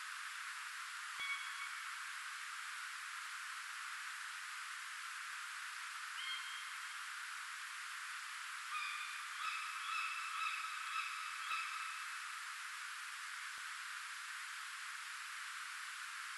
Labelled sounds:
Tawny Owl (Strix aluco)
- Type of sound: call